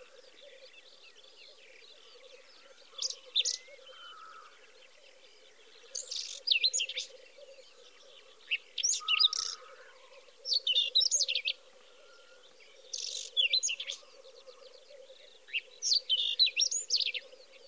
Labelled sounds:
Whinchat (Saxicola rubetra)
- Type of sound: song